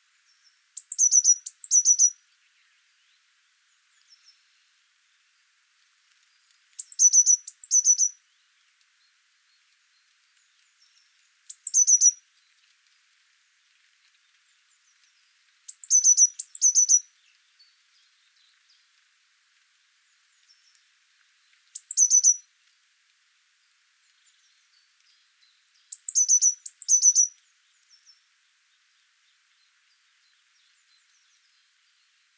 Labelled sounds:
Eurasian Blue Tit (Cyanistes caeruleus)